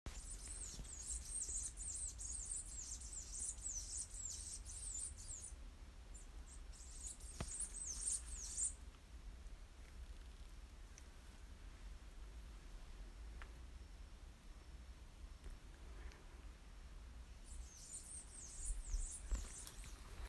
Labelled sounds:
Bananaquit (Coereba flaveola)
- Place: Los Encuentros, Yantzaza, Provincia de Zamora Chinchipe, Ecuador
- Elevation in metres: 1700
- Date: 2021-02-13 07:00